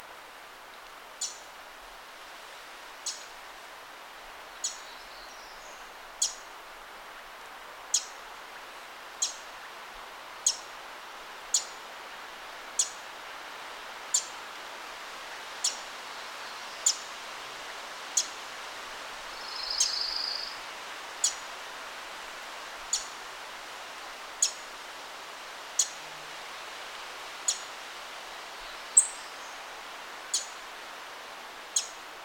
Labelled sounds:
Wilson's Warbler (Cardellina pusilla)
- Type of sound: call
- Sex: male
- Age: adult
- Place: Quilcene, Jefferson County, Washington, United States
- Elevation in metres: 120
- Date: 2020-06-28 10:07
- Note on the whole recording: Habitat mixed deciduous and coniferous forest. Bird in lower canopy of a red alder, bouncing around foraging on branches